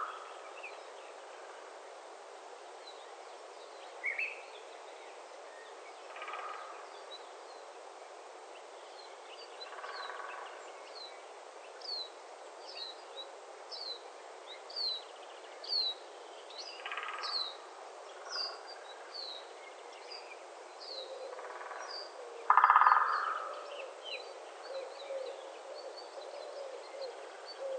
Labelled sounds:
Great Spotted Woodpecker (Dendrocopos major)